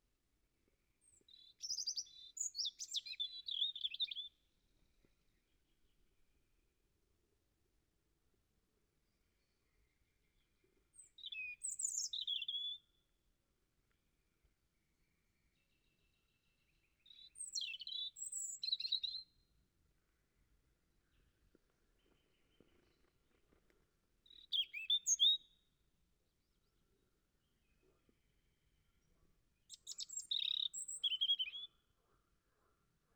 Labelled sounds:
European Robin (Erithacus rubecula)
- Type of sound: song
- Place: Arrondissement de Cahors (near Villesèque), Lot, Occitanie, France
- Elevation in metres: 240
- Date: 2024-04-14 06:30